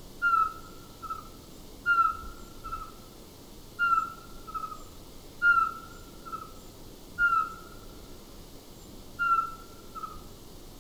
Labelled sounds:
Eurasian Pygmy Owl (Glaucidium passerinum)
- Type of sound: song